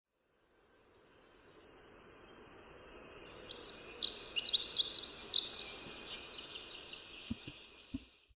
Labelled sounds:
Dunnock (Prunella modularis)
- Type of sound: song
- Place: Östhammar Municipality, Uppsala län, Sweden
- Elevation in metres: 30
- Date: 2019-03-31 07:00